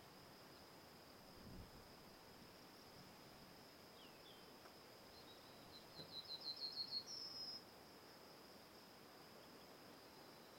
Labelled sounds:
Yellowhammer (Emberiza citrinella)
- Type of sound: song